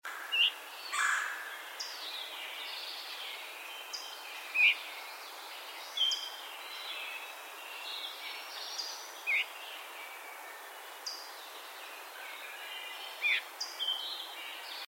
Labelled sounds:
Veery (Catharus fuscescens)
- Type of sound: flight call
- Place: Huntingdon Valley, PA, United States
- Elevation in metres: 50
- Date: 2007-05-14